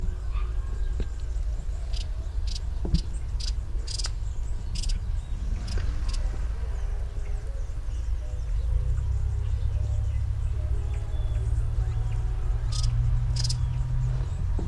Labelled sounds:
Broad-billed Hummingbird (Cynanthus latirostris)
- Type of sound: call
- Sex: female
- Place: Los gonzales, San Miguel Allende mexico, Mexico
- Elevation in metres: 2000
- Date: 2015-11-07 09:00